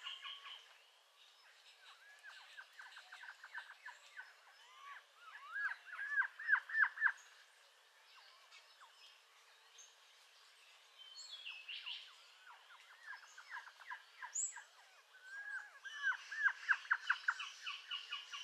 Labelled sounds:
Citreoline Trogon (Trogon citreolus)